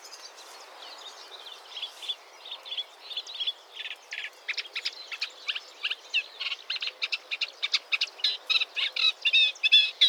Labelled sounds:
Eurasian Reed Warbler (Acrocephalus scirpaceus)
- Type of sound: song
- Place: Wellsee, Kiel, Schleswig-Holstein, Germany
- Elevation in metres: 30
- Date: 2022-05-25 08:00
- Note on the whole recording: Editing: High-pass filter, some amplification. Recorder: Olympus LS-12 Microphone: Sennheiser MKE 600 shotgun